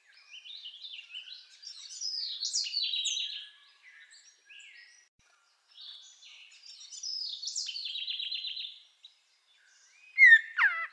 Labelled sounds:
House Wren (Troglodytes aedon)
- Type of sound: song